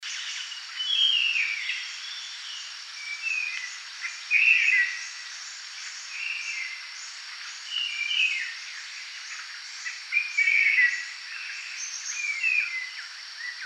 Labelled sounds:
Mangrove Blue Flycatcher (Cyornis rufigastra)
- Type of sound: call, song, pair
- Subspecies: philippinensis
- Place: Nug-As Forest, Alcoy, Cebu, Central Visayas, Philippines
- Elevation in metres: 750
- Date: 2020-03-03 07:52